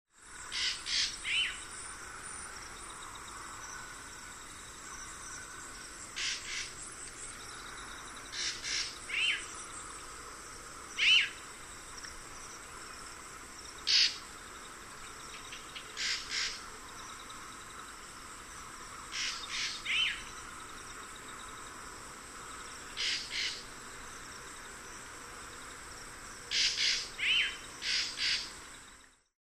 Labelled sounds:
Glossy-backed Drongo (Dicrurus divaricatus)
- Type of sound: song
- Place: Shai Hills Resource Reserve, Ghana
- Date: 2022-03-09 18:00